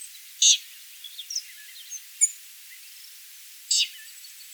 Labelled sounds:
Yellow-breasted Chat (Icteria virens)
- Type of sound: call
- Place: Topolobampo, Ahome, Sinaloa, Mexico
- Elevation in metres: 40
- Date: 2020-04-21 07:30